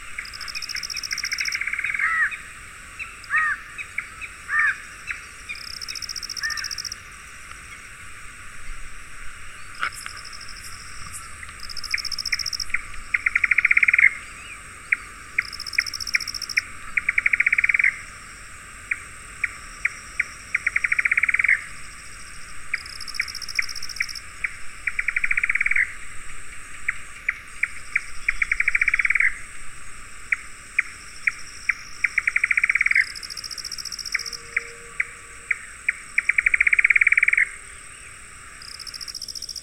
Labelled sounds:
Indian Nightjar (Caprimulgus asiaticus)
- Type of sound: call